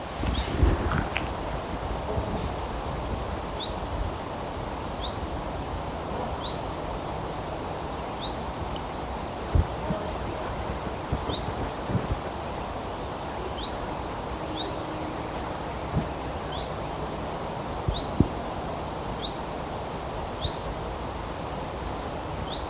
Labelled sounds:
Common Chiffchaff (Phylloscopus collybita)
- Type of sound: call
- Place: Mölndal, Mölndal Municipality, Västra Götalands län, Sweden
- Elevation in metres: 90
- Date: 2020-11-10 08:00